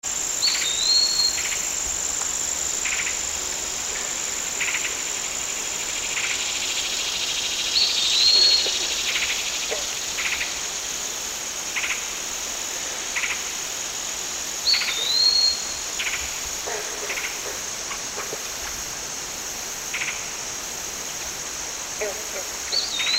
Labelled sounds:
Eastern Wood Pewee (Contopus virens)
- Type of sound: song
- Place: Cherohala Skyway, Rafter Road Wetland, Tennessee, United States
- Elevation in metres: 550
- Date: 2012-08-12 10:30
- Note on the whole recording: Not seen, singing from open woodland next to a small pond